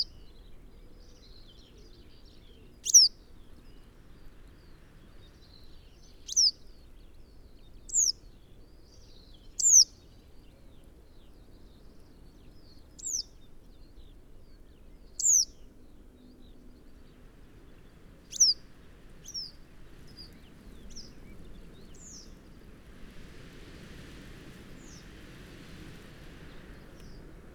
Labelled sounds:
Western Yellow Wagtail (Motacilla flava)
- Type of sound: call, flight call
- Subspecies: flavissima
- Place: Ryedale District, (near Helperthorpe), North Yorkshire, England, United Kingdom
- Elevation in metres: 80
- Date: 2019-05-08 06:10